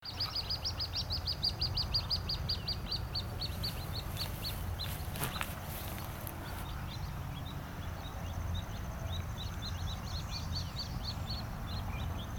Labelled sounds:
Little Grebe (Tachybaptus ruficollis)
- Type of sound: begging call, call
- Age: juvenile
- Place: Seven Dams Conservancy, Bloemfontein, Free State, South Africa
- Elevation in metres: 1400
- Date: 2018-04-07 09:00
- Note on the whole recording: nestlings feeding by adult pair, begging food